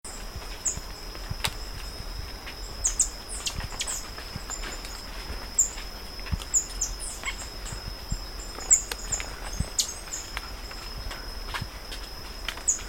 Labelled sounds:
Sira Tanager (Stilpnia phillipsi)
- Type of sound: call
- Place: Cerros del Sira, Peru
- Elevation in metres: 1450
- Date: 2010-08-01 16:35
- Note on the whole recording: Vocalizations from a mixed flock. The single call notes given at 2:17 and 2:36 (each immediately followed by my voice saying 'there') are 100% certain to be T. phillipsi; that is, I visually observed the bird produce the vocalization